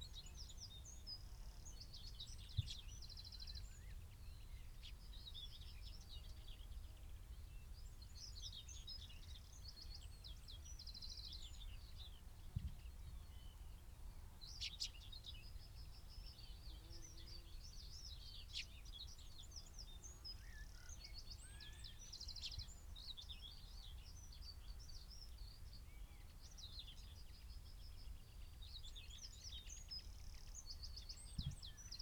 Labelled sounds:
Common Whitethroat (Curruca communis)
- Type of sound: song